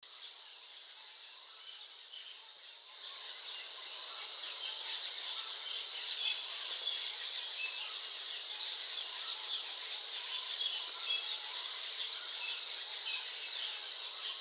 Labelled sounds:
Scaly-breasted Cupwing (Pnoepyga albiventer)
- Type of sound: call, song
- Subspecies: albiventer
- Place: Yongkala side-valley, Bhutan
- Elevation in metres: 1500
- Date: 2019-11-13 14:22
- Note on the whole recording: Aftre playback, a long series of call and one song bout